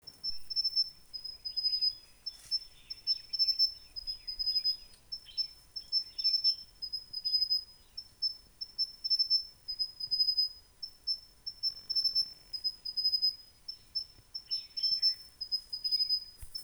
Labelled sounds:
Spotted Elachura (Elachura formosa)
- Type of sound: song
- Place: Fuzhou, Fujian, China
- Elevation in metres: 220
- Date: 2023-01-20 08:43